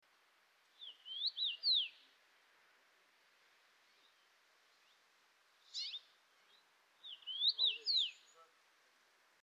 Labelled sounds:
Common Rosefinch (Carpodacus erythrinus)
- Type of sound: song
- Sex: male
- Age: adult
- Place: 神农谷, Hubei Province Shen Nongjia NR, China
- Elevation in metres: 2800
- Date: 2023-05-13 08:07